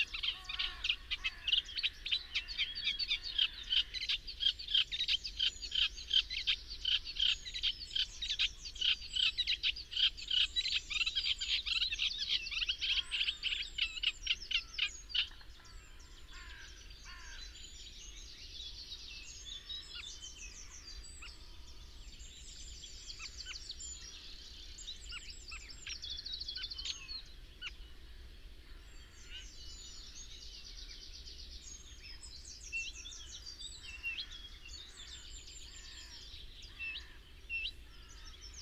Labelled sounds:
Eurasian Reed Warbler (Acrocephalus scirpaceus)
- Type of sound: song